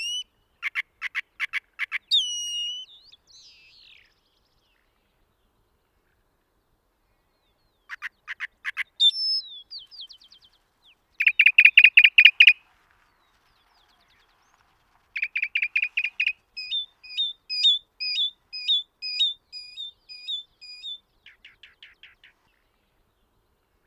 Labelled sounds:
Patagonian Mockingbird (Mimus patagonicus)
- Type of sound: song